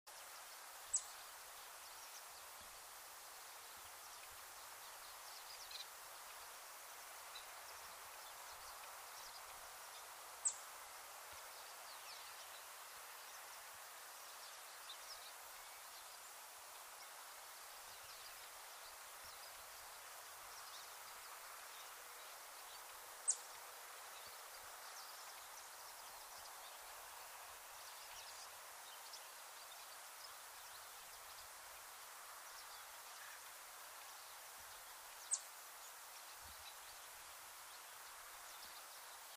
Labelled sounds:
Zitting Cisticola (Cisticola juncidis)
- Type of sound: call
- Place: corredor del guadaíra, sevilla, andalucía, Spain
- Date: 2015-11-20
- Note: Un pequeño río con vegetación riparia principalmente de tarays y algún pequeño fragmento de bosque galería. Más lejos del cauce todo está bastante degradado con las obras de una nueva carretera pendientes, cultivos, eriales y ganado ovino y equino